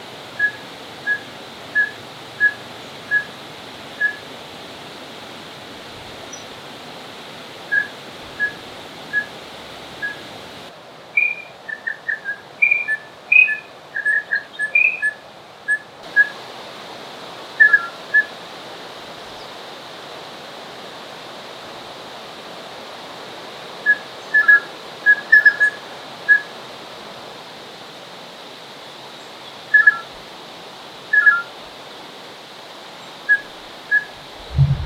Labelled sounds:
Greater Racket-tailed Drongo (Dicrurus paradiseus)
- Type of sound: call